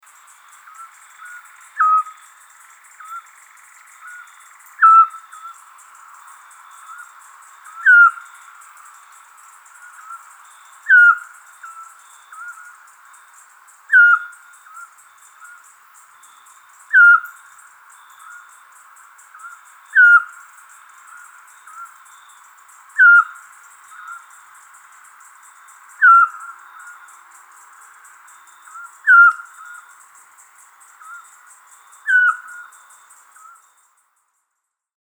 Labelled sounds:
Eurasian Scops Owl (Otus scops)
- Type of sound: song
- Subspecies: scops
- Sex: male
- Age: adult
- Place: Okrug Gornji, Općina Okrug, Splitsko-dalmatinska županija, Croatia
- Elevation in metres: 40
- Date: 2023-08-19 00:00